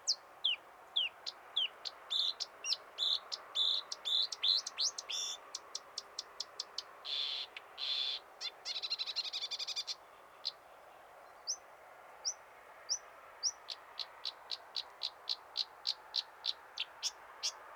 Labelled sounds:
Marsh Warbler (Acrocephalus palustris)
- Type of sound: song